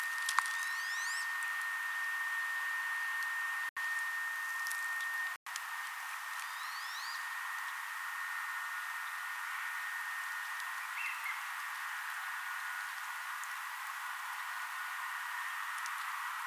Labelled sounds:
Wood Duck (Aix sponsa)
- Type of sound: call
- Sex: male
- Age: adult
- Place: Mountainside, Union County, New Jersey, United States
- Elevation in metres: 30
- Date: 2022-03-11 10:00